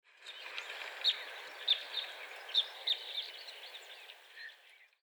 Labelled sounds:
Red Crossbill (Loxia curvirostra)
- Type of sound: flight call
- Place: Gmina Lipowiec Kościelny, Mława County, Masovian Voivodeship, Poland
- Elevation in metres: 160
- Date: 2014-02-01 11:30